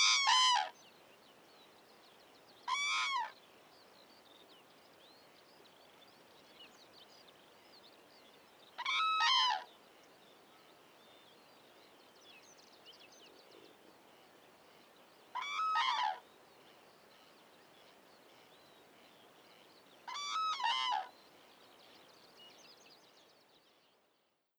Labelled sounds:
Common Crane (Grus grus)
- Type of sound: call